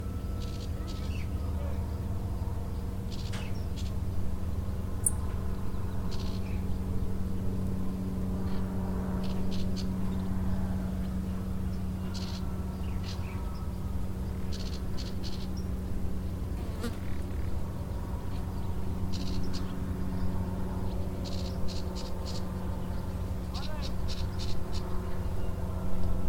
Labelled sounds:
Sedge Warbler (Acrocephalus schoenobaenus)
- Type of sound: call
- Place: Alt Camp (near El Pla de Santa Maria), Tarragona, Catalunya, Spain
- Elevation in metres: 320
- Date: 2020-09-04 08:30